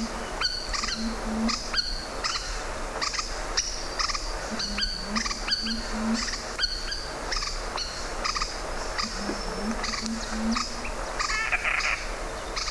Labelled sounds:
Brown-capped Fantail (Rhipidura diluta)
- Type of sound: call